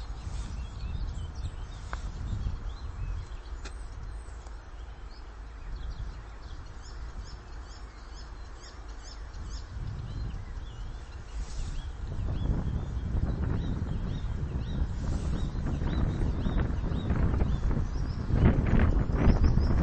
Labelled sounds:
Icterine Warbler (Hippolais icterina)
- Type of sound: song